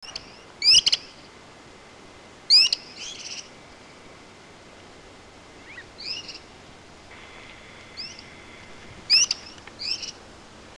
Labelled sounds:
White-winged Cinclodes (Cinclodes atacamensis)
- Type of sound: call
- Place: Livitaca - Chumbivilcas (Cusco), Peru
- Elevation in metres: 3700
- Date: 2008-10-14 08:00
- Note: Pair calling each other